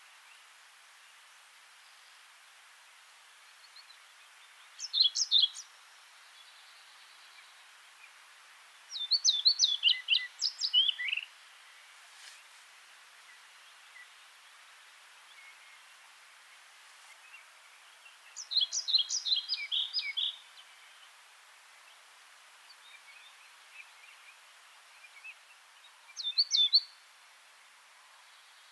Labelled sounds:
European Pied Flycatcher (Ficedula hypoleuca)
- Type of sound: call